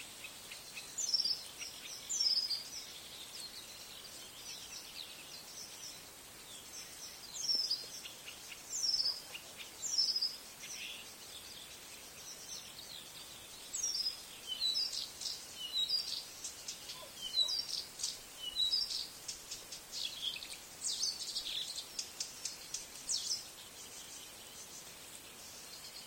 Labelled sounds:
Blyth's Reed Warbler (Acrocephalus dumetorum)
- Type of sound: song